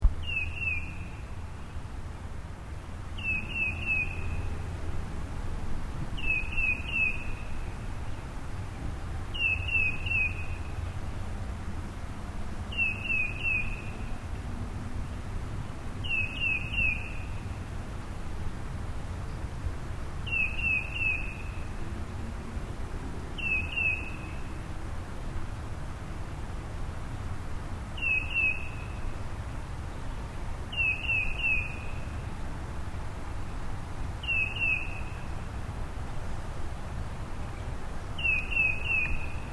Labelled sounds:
Tufted Titmouse (Baeolophus bicolor)
- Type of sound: call
- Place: Fenton-Ruby Park, Willington, Tolland County, Connecticut, United States
- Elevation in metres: 160
- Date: 2014-04-18 14:30
- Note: A single individual calling about 4 meters overhead